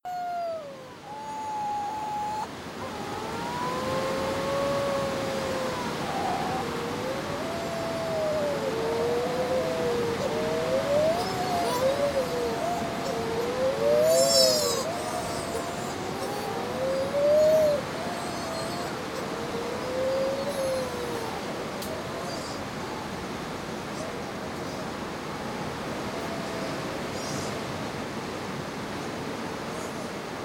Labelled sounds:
Wedge-tailed Shearwater (Ardenna pacifica)
- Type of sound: call
- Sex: female, male
- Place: Petite Île, Saint Pierre, France
- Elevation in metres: 20
- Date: 2016-02-07 02:30
- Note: Calls of adults given from around the breeding colony